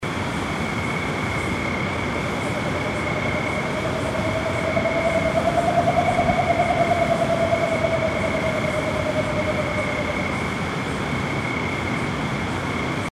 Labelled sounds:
Yungas Screech Owl (Megascops hoyi)
- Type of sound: song
- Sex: male
- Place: Chuquisaca: SSE Portillo, Bolivia
- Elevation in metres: 2600
- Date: 1995-04-09
- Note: Collected (ZMUC 91964). Tall Podocarpus forest. Ref.: NK CXIB 673